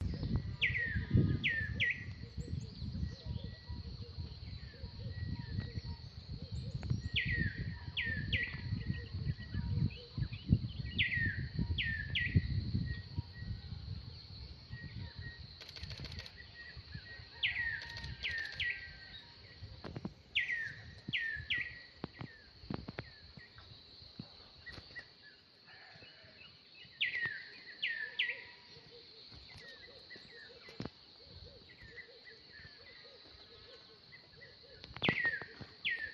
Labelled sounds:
African Emerald Cuckoo (Chrysococcyx cupreus)
- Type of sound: song
- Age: adult
- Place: Endoro cave trail, Karatu, NCA, Tanzania
- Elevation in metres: 1600
- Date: 2023-01-31 8:19
- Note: singing on treetops